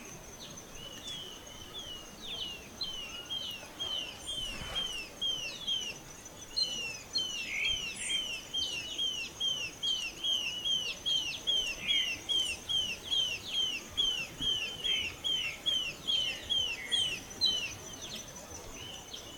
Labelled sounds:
Crescent-chested Puffbird (Malacoptila striata)
- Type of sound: song
- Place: Duas Barras, Duas Barras, Rio de Janeiro, Brazil
- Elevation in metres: 600
- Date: 2022-09-18 16:00